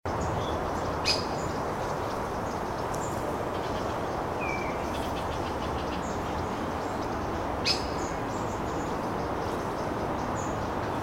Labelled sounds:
Squirrel Cuckoo (Piaya cayana)
- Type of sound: call
- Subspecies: mexicana
- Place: Parque Los Colomos, Guadalajara, Jalisco, Mexico
- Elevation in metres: 1600
- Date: 2015-10-22 14:00